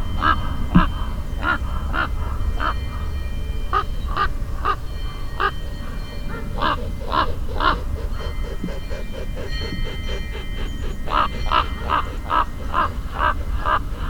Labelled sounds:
Northern Raven (Corvus corax)
- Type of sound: call